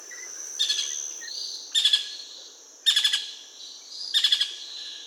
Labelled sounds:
Golden-cheeked Woodpecker (Melanerpes chrysogenys)
- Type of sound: call, song
- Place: Ventanilla, Mazunte, Santa María Tonameca, Oaxaca, Mexico
- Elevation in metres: 60
- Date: 2021-02-14 08:30